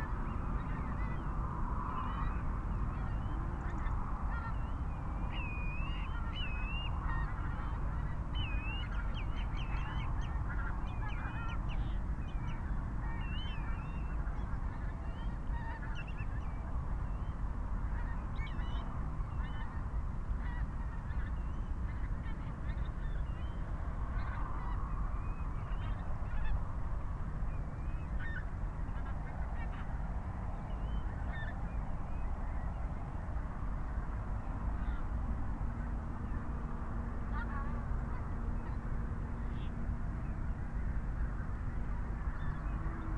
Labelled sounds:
Pink-footed Goose (Anser brachyrhynchus)